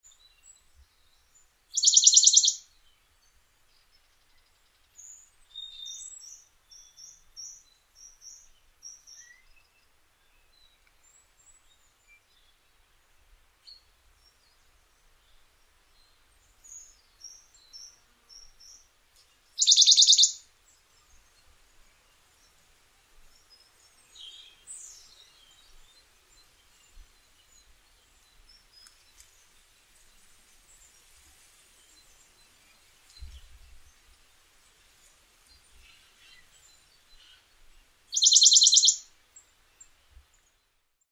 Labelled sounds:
Western Bonelli's Warbler (Phylloscopus bonelli)
- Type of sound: song
- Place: Arroyo del Tiradero, Valle de Ojén, Parque Natural de Los Alcornocales, Spain
- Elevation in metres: 202
- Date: 2012-04-02 14:21
- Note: Singing from cork oak woodland